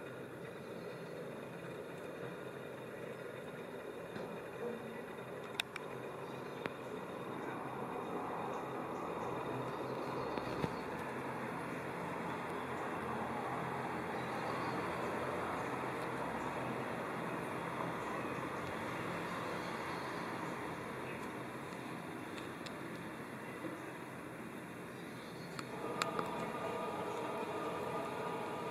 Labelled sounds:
Crested Honey Buzzard (Pernis ptilorhynchus)
- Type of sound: call